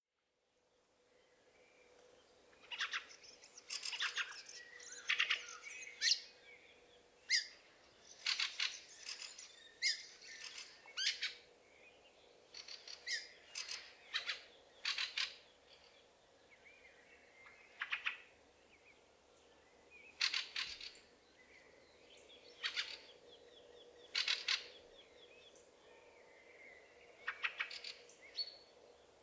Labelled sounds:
Fieldfare (Turdus pilaris)
- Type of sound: call
- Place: Rõude, Lääne-Nigula Parish, Lääne maakond, Estonia
- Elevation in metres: 10
- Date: 2019-05-06 19:00